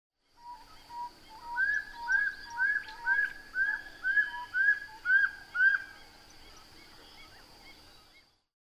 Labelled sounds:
Black Scimitarbill (Rhinopomastus aterrimus)
- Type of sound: song
- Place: Bawku West, Upper East Region, Ghana
- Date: 2022-03-14 09:00